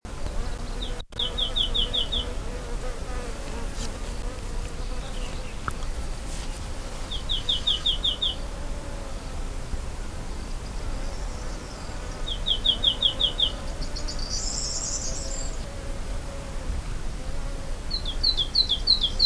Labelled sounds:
Great Tit (Parus major)
- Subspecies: bokharensis
- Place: near Dzhabagly village, southern Kazakhstan province, Kazakhstan
- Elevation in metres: 1150
- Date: 2008-05-18 11:02